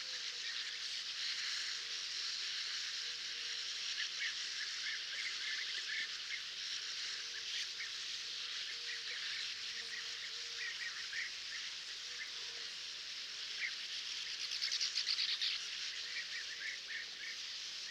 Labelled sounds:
Sand Martin (Riparia riparia)